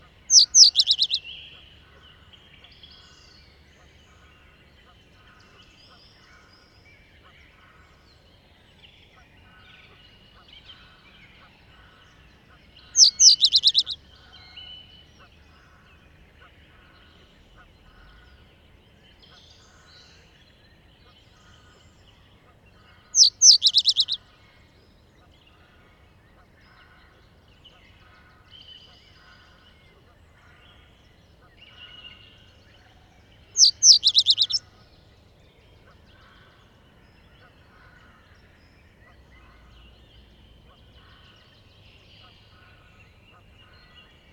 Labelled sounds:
Common Reed Bunting (Emberiza schoeniclus)
- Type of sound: song